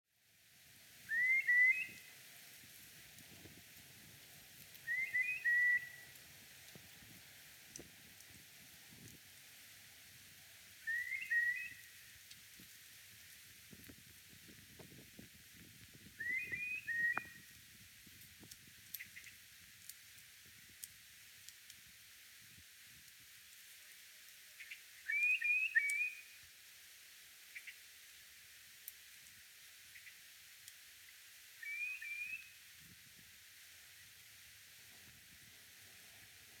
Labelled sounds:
Eurasian Curlew (Numenius arquata)
- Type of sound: call
- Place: Shahe Reservoir, China
- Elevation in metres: 40
- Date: 2020-03-19 17:35